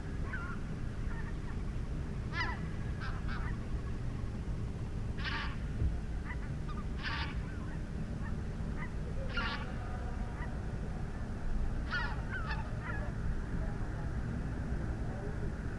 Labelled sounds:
Tundra Bean Goose (Anser serrirostris)
- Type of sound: nocturnal flight call
- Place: Nationalparkzentrum Wattenmeer (near Cuxhaven), Niedersachsen, Germany
- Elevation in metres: 10
- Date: 2023-10-18 02:00